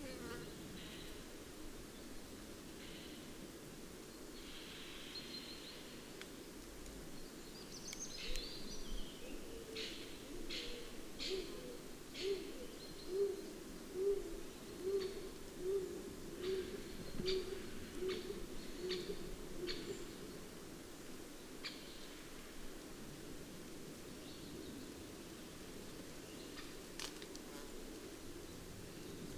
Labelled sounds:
Stock Dove (Columba oenas)
- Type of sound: song